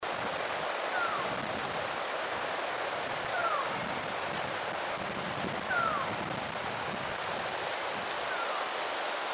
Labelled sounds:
Collared Forest Falcon (Micrastur semitorquatus)
- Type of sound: call
- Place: Achira, Samaipata, Santa Cruz, Bolivia
- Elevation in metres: 2090
- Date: 2021-02-19 15:11